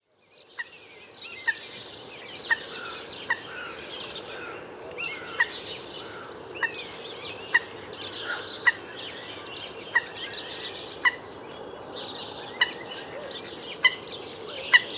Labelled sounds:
Eurasian Coot (Fulica atra)
- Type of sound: call
- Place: Great Britain (near Saint Mellons), Cardiff, Wales, United Kingdom
- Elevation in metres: 10
- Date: 2022-01-15 08:16
- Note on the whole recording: Stereo parabola to Zoom f6, HPF applied